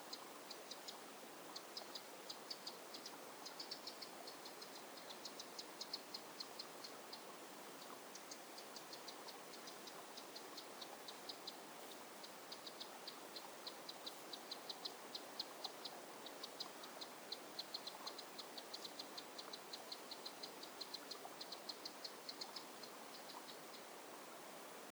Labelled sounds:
Eurasian Wren (Troglodytes troglodytes)
- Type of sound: call